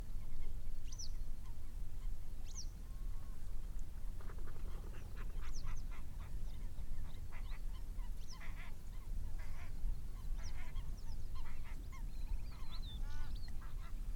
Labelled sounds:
Western Yellow Wagtail (Motacilla flava)
- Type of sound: flight call
- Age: adult
- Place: Arrondissement de Saint-Nazaire (near Saint-Malo-de-Guersac), Loire-Atlantique, Pays de la Loire, France
- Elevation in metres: 0
- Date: 2023-04-16 20:28